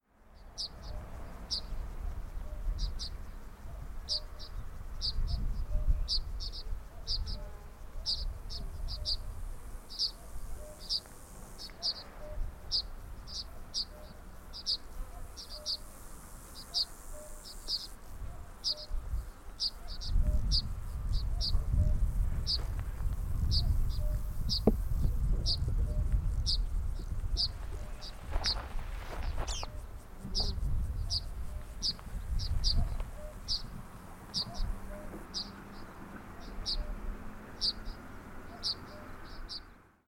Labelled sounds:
Blyth's Pipit (Anthus godlewskii)
- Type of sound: alarm call, call
- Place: Ulaanbaatar, Khan-Uul, Ulaanbaatar, Mongolia
- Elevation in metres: 1500
- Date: 2019-07-06 17:00
- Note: Agitation calls of several adults on wires above field of long grass; presumably young juveniles hidden nearby